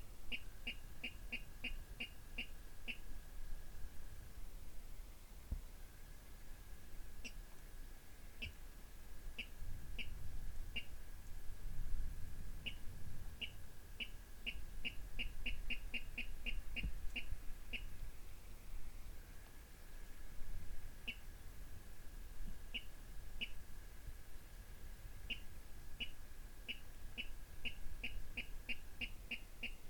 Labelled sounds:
Water Rail (Rallus aquaticus)
- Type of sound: song